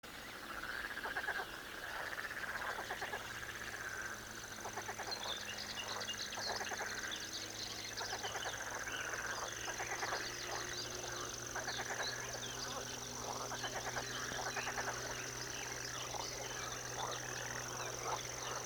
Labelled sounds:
Common Grasshopper Warbler (Locustella naevia)
- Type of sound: song
- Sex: male
- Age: adult
- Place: Novoe Arlanovo, Yalchiksky District, Chuvashia Republic, Russian Federation
- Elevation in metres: 130
- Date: 2023-06-17 23:00